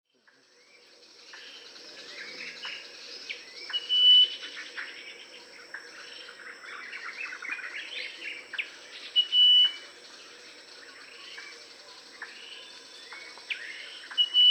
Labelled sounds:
Blackcap Illadopsis (Illadopsis cleaveri)
- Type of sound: song
- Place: Atewa Range, Ghana
- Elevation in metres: 800
- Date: 2017-11-12 06:22